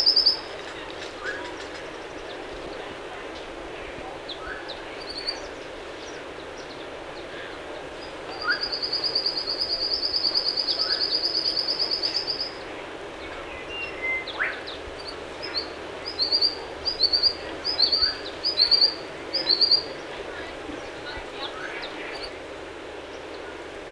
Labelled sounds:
White-throated Honeyeater (Melithreptus albogularis)